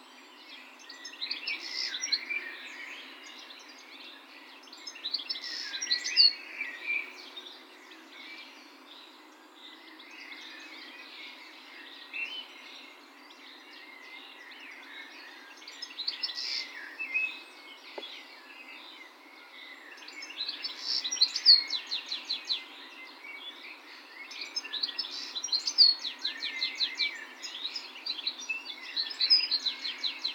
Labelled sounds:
European Goldfinch (Carduelis carduelis)